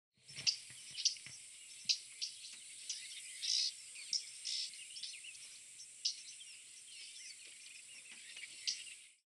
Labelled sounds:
Red-billed Oxpecker (Buphagus erythrorynchus)